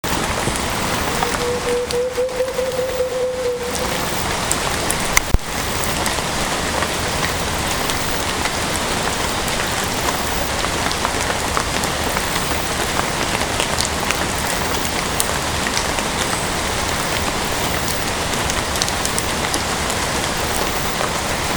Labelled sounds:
Variegated Antpitta (Grallaria varia)
- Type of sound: song
- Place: RPPN Serra Bonita, Camacan, Bahia., Brazil
- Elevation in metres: 850
- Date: 2014-10-29 17:01